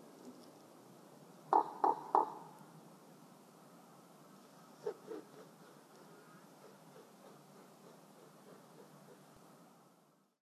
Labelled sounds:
Northern Raven (Corvus corax)
- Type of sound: call